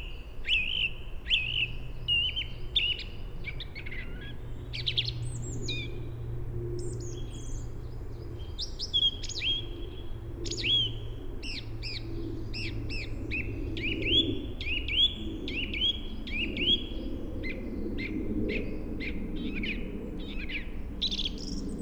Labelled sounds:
Song Thrush (Turdus philomelos)
- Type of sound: song